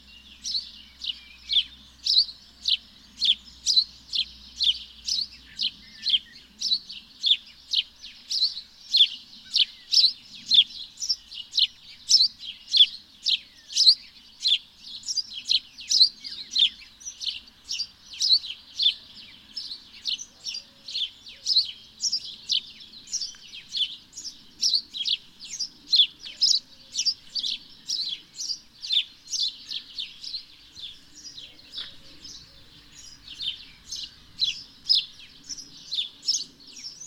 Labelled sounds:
House Sparrow (Passer domesticus)
- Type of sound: song